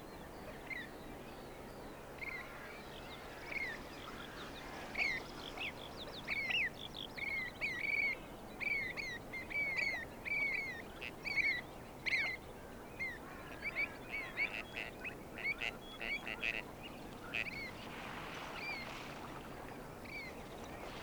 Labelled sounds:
Gadwall (Mareca strepera)
- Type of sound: call